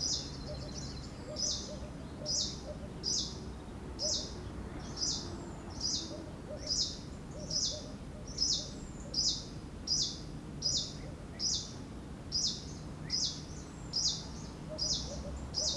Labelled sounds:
Greenish Warbler (Phylloscopus trochiloides)
- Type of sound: call